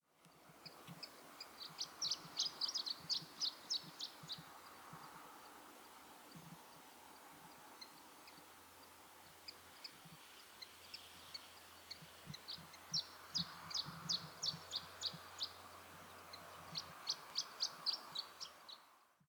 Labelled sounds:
Canary Islands Chiffchaff (Phylloscopus canariensis)
- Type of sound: song
- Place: Abona (near Vilaflor), Santa Cruz de Tenerife, Canarias, Spain
- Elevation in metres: 1700
- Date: 2016-04-09 18:00